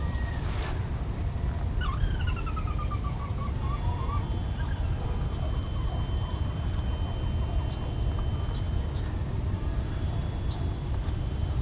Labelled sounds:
Sora (Porzana carolina)
- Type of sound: call
- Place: Laguna de Chignahuapan (Ciénagas del Lerma). Almoloya del Río, State of Mexico, Mexico
- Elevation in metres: 2600
- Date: 2022-01-22 08:32